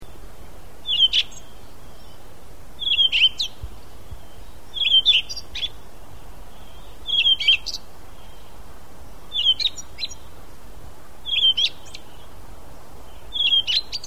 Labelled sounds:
Glossy-black Thrush (Turdus serranus)
- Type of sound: song
- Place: Chojña Khota, first lower camp; near Inquisivi, La Paz 3100 -, Bolivia
- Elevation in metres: 3200
- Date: 1993-11-25 5:15